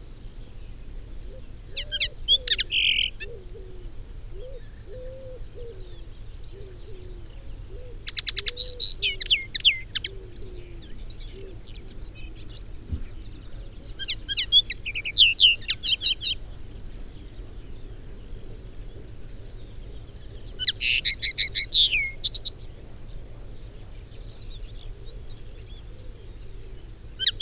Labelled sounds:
Common Linnet (Linaria cannabina)
- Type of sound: song